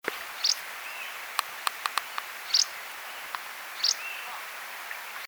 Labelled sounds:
Tufted Tit-Tyrant (Anairetes parulus)
- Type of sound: call
- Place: Cascadas Nivinco, Los Lagos, Neuquén, Argentina
- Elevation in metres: 900
- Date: 2019-01-13 11:30
- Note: About 30ft away in Nothofagus forest